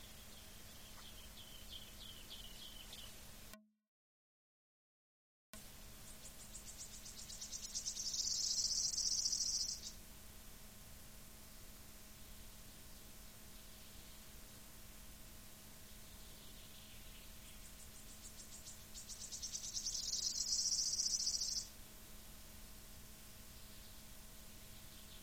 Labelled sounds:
Wood Warbler (Phylloscopus sibilatrix)
- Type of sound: song